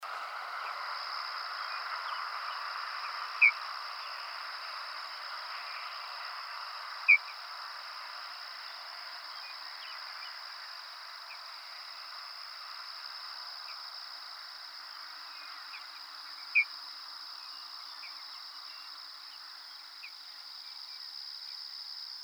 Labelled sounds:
Western Meadowlark (Sturnella neglecta)
- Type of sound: call, song
- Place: Madera, Madera, Chihuahua, Mexico
- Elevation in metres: 2000
- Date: 2013-08-11 06:29